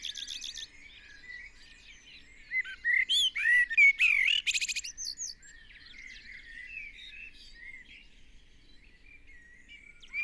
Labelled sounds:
Common Blackbird (Turdus merula)
- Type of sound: song
- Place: Ryedale District (near Helperthorpe), North Yorkshire, England, United Kingdom
- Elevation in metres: 80
- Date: 2016-05-05 04:36